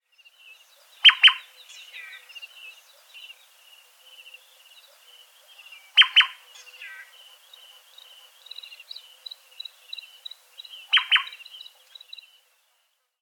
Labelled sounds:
Crimson-breasted Shrike (Laniarius atrococcineus)
- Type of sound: call
- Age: adult
- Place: City of Matlosana (near Klerksdorp), Southern DC, North West, South Africa
- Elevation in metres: 1400
- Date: 2020-12-30 07:00
- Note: Calling from thornveld